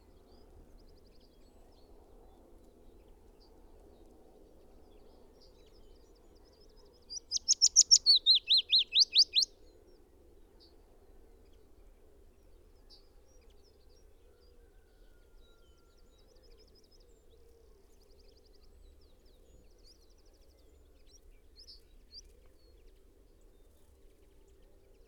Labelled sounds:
Willow Warbler (Phylloscopus trochilus)
- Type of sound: song